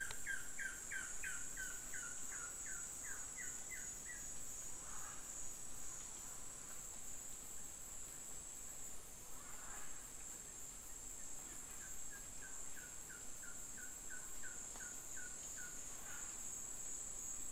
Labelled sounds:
Buff-throated Woodcreeper (Xiphorhynchus guttatus)
- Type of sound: song
- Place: Chiroisla, Orellana, Ecuador
- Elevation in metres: 220
- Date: 2014-08-06 12:30